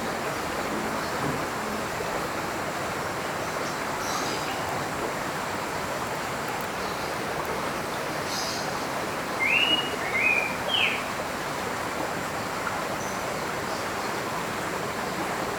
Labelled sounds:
Horsfield's Babbler (Malacocincla sepiaria)
- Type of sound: song